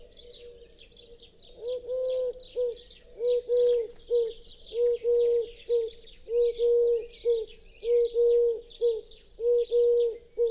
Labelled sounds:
Eurasian Collared Dove (Streptopelia decaocto)
- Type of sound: song
- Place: Ryedale District (near Helperthorpe), North Yorkshire, England, United Kingdom
- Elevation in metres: 80
- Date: 2015-04-24 05:28